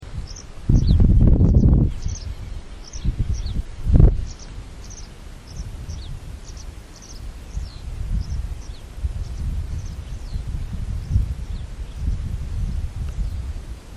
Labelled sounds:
Hellmayr's Pipit (Anthus hellmayri)
- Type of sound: song
- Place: Banhado do Maçarico region, Rio Grande, Rio Grande do Sul, Brazil
- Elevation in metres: 8
- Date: 2011-10-06 11:00